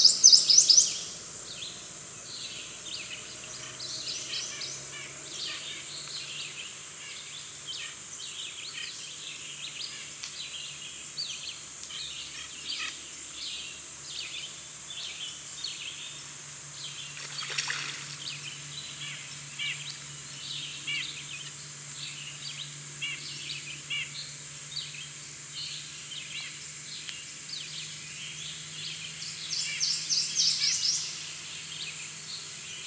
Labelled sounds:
Prothonotary Warbler (Protonotaria citrea)
- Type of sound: song